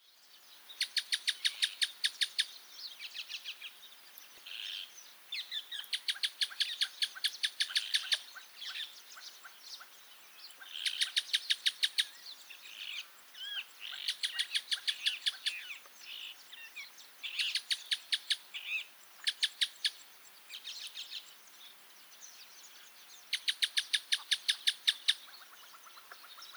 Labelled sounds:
Grey-headed Kingfisher (Halcyon leucocephala)
- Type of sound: song
- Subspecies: leucocephala
- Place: Technopôle, Dakar, Senegal
- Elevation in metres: 0
- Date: 2019-06-10 09:00
- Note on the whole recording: One of two birds calling while perched in a palm tree, then flying off